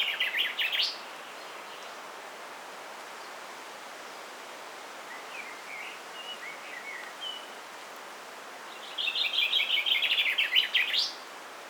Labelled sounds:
Common Chaffinch (Fringilla coelebs)
- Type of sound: song